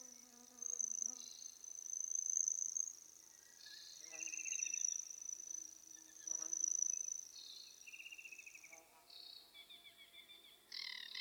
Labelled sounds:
Aquatic Warbler (Acrocephalus paludicola)
- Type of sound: song